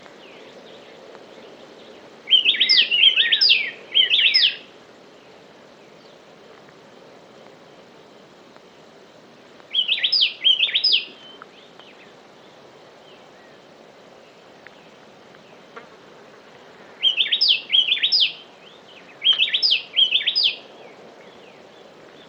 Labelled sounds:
Speckle-breasted Wren (Pheugopedius sclateri)
- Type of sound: song
- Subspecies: sclateri
- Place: Tamborapa, Cajamarca, Peru
- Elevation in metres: 500
- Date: 2013-08-04 07:30
- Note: In dry forest